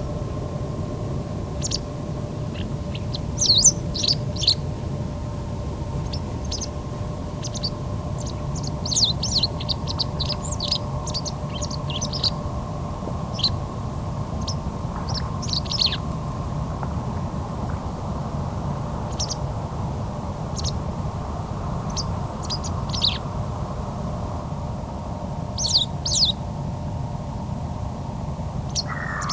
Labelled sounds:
White Wagtail (Motacilla alba)
- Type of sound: autumn singing